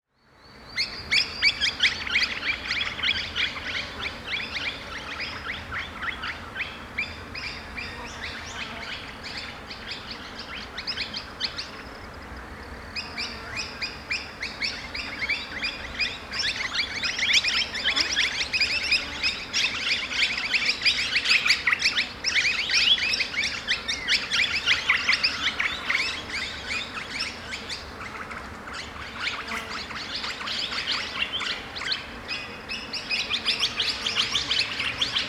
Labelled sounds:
Noisy Miner (Manorina melanocephala)
- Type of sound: call
- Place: Bimbi, New South Wales, Australia
- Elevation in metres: 480
- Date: 2021-10-08 09:30